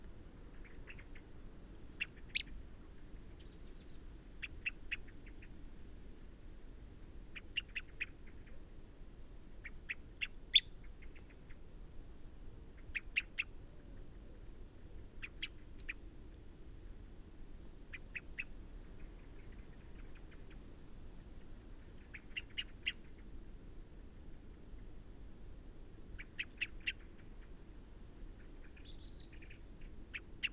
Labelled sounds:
Common Blackbird (Turdus merula)
- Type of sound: alarm call, call
- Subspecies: merula
- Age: adult
- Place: Ryedale District, (near Helperthorpe), North Yorkshire, England, United Kingdom
- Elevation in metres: 80
- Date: 2020-10-04 06:45
- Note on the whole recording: Blackbird call ... dpa 4060s in parabolic to MixPre3 ... not edited ... background noise